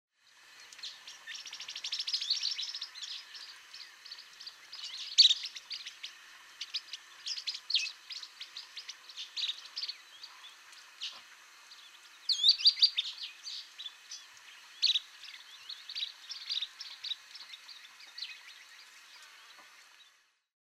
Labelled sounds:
White-backed Mousebird (Colius colius)
- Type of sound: song
- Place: Brandvlei area, Northern Cape, South Africa
- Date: 2017-09-20 10:00